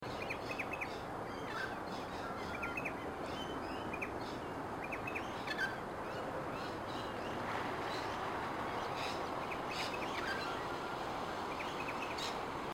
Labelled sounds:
Striated Pardalote (Pardalotus striatus)
- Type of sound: call
- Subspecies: ornatus
- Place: Fingal Head, New South Wales, Australia
- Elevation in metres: 0
- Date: 2014-07-05 08:00
- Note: A bird calling from trees next to a beach